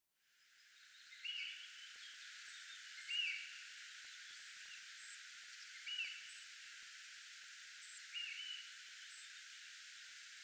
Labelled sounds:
Red-breasted Flycatcher (Ficedula parva)
- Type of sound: call, song
- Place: Dodemanskisten, Netherlands
- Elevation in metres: 0
- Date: 1987-06-04